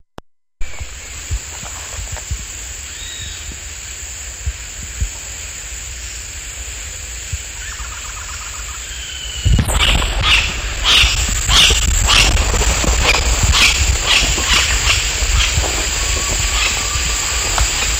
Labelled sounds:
Rufous-headed Woodpecker (Celeus spectabilis)
- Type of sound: flight call, song
- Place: Cocha Nueva Manu Wildlife Centre, Peru
- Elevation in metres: 280